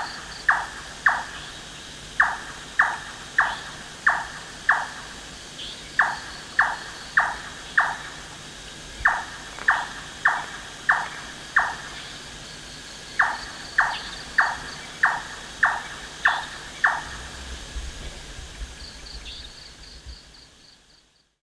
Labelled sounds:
Large-tailed Nightjar (Caprimulgus macrurus)
- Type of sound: song